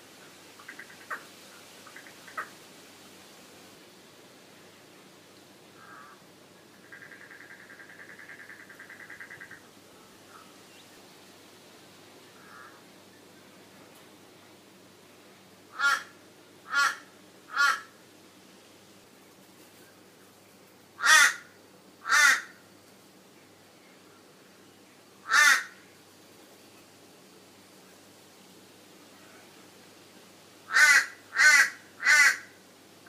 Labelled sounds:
Torresian Crow (Corvus orru)
- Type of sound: call